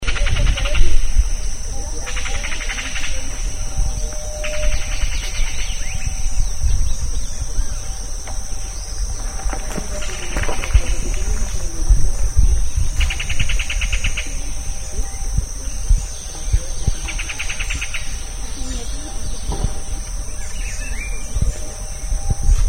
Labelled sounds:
Ringed Kingfisher (Megaceryle torquata)
- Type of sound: call
- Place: Colombia La Vega, inmediaciones Laguna del Tabacal, Colombia
- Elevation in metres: 1500
- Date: 2009-07-18 08:00